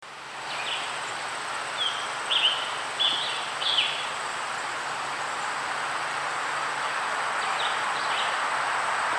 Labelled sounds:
Scarlet Tanager (Piranga olivacea)
- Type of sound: song
- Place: Lake Wallenpuapak House, Pike County, Pennsylvania, United States
- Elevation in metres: 380
- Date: 2018-08-06 11:59